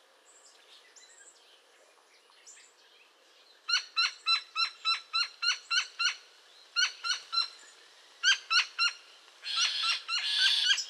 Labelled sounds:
Loggerhead Shrike (Lanius ludovicianus)
- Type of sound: call